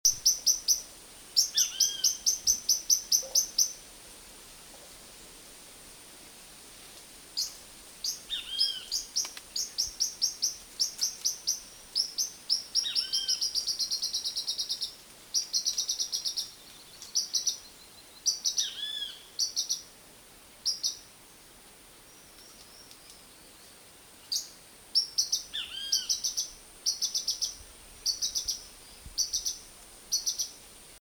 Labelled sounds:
Yellow-lored Tody-Flycatcher (Todirostrum poliocephalum)
- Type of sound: song
- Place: Atibaia, SP, Brazil
- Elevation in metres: 800
- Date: 2013-02-11 08:30